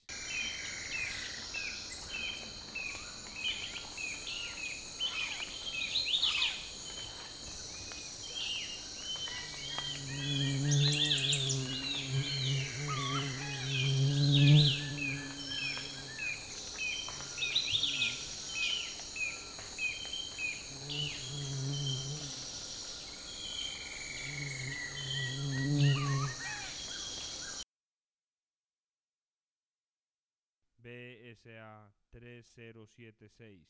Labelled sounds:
Scaly-breasted Woodpecker (Celeus grammicus)
- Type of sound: song
- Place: Caquetá, Solano, PNN Chiribiquete, Cuñaré, Colombia
- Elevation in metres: 350
- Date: 2000-01-11